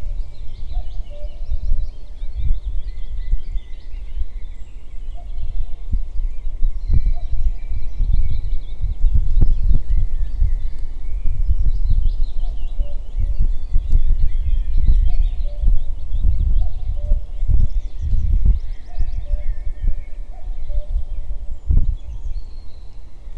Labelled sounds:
Common Cuckoo (Cuculus canorus)